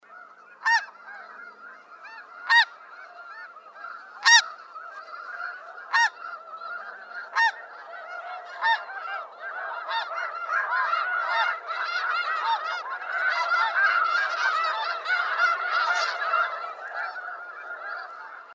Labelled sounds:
Snow Goose (Anser caerulescens)
- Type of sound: call
- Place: Sonny Bono Salton Sea NWR--Unit 1, Imperial County, California, United States
- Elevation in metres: -70
- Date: 2019-02-06 07:11
- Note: single bird in flight then general flock noises